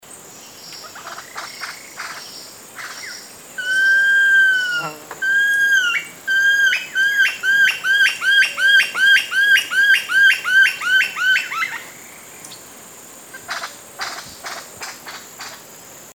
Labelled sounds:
Long-billed Woodcreeper (Nasica longirostris)
- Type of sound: call, song
- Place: Base do Aliança, Parque Nacional do Viruá, Caracaraí, Roraima, Brazil
- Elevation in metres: 50
- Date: 2010-07-28 16:00